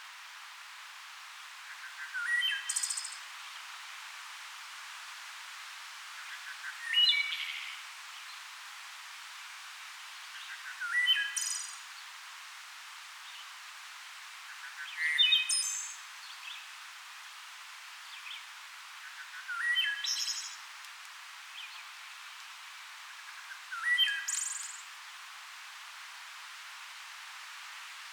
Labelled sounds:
Wood Thrush (Hylocichla mustelina)
- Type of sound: song